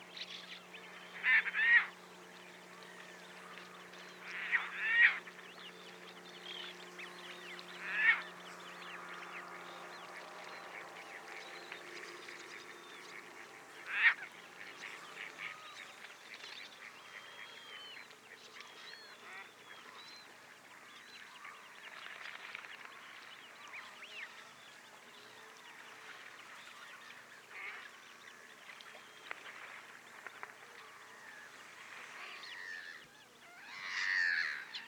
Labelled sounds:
Caspian Tern (Hydroprogne caspia)
- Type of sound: call
- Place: Durgun, Khovd, Mongolia
- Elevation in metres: 1200
- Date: 2022-09-03 09:00